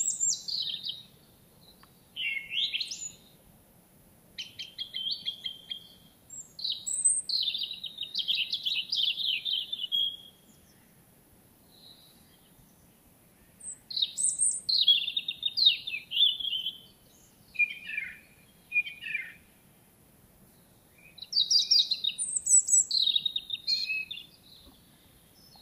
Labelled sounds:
European Robin (Erithacus rubecula)
- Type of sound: song